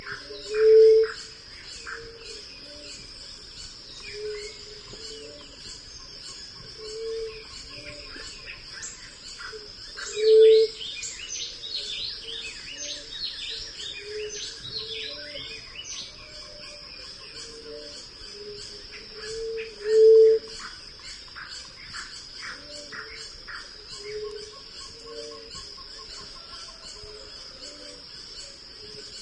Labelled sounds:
White-tipped Dove (Leptotila verreauxi)
- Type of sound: song
- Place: Hotel Tinamú Birding Nature Reserve, Colombia
- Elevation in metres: 1000
- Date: 2016-08-22 16:30